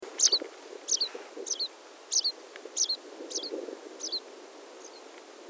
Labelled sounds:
Berthelot's Pipit (Anthus berthelotii)
- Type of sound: call, flight call
- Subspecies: berthelotii
- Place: Parque Natural Jandía (near Pájara), Las Palmas, Canary Islands, Spain
- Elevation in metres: 70
- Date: 2012-02-23 10:39